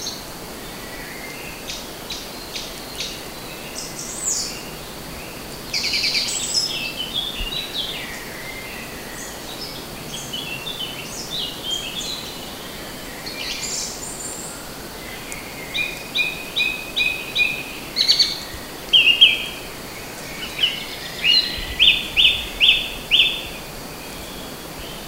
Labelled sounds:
Song Thrush (Turdus philomelos)
- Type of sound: song